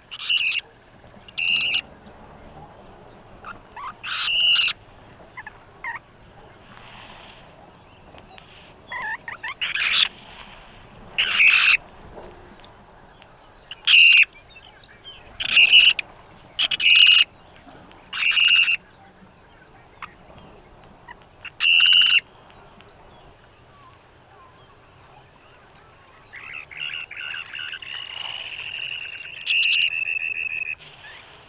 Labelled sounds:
Dunlin (Calidris alpina)
- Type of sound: call